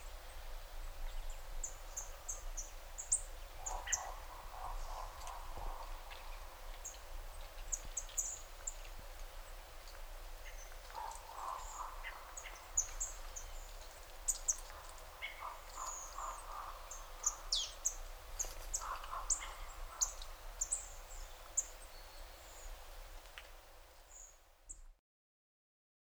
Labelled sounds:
Marsh Tit (Poecile palustris)
- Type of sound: call